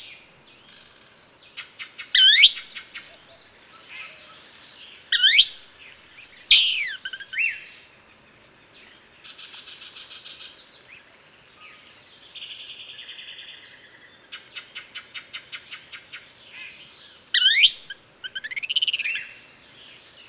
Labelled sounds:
Thick-billed Kingbird (Tyrannus crassirostris)
- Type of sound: call